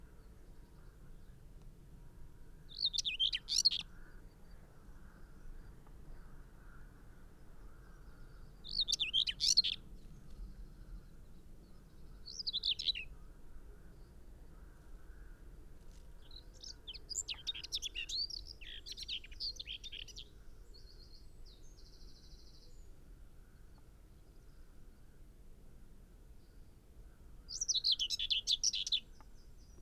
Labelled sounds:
Common Whitethroat (Curruca communis)
- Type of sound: song
- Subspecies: communis
- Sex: male
- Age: adult
- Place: Ryedale District, North Yorkshire, England, United Kingdom
- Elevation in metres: 90
- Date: 2010-07-24 06:37